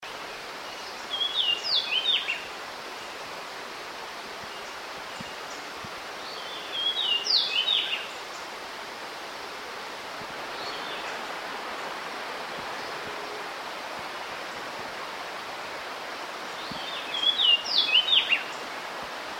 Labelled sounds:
Spot-breasted Wren (Pheugopedius maculipectus)
- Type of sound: song
- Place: Estación Biológica UCA., Nicaragua
- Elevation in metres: 1200
- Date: 2016-10-05 08:30